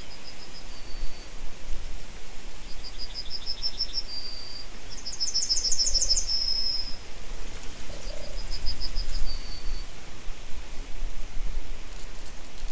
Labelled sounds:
Yellowhammer (Emberiza citrinella)
- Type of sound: song